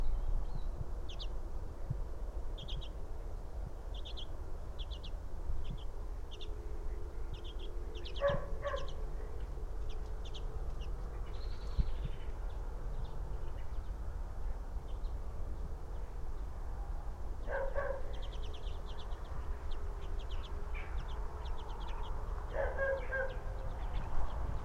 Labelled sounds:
Lesser Redpoll (Acanthis cabaret)
- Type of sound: flight call
- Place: Longford, Longford, County Longford, Ireland
- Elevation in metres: 50
- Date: 2021-11-22 11:00